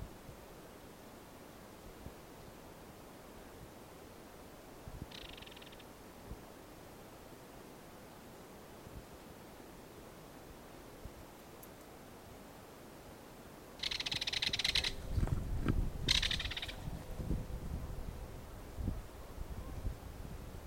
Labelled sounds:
Belted Kingfisher (Megaceryle alcyon)
- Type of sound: flight call